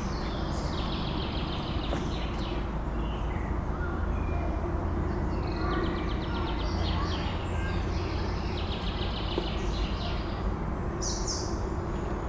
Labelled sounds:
Common Blackbird (Turdus merula)
- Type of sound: call